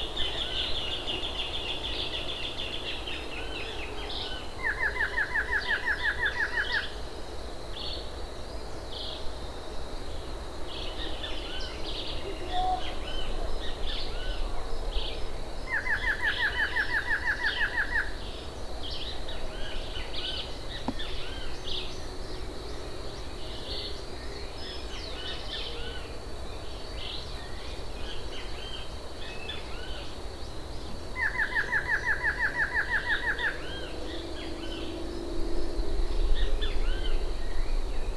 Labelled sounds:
Variable Antshrike (Thamnophilus caerulescens)
- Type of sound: song